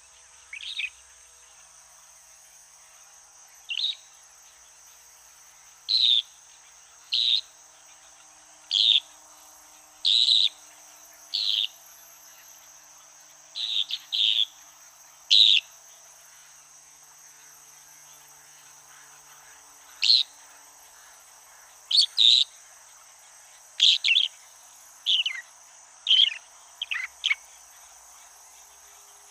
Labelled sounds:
Loggerhead Shrike (Lanius ludovicianus)
- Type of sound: song